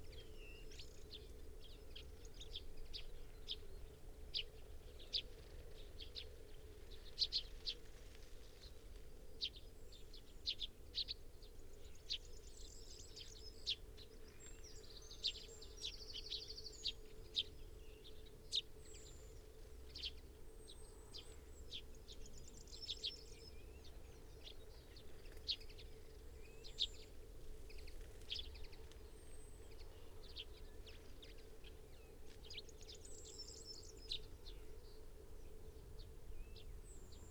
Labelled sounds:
Eurasian Tree Sparrow (Passer montanus)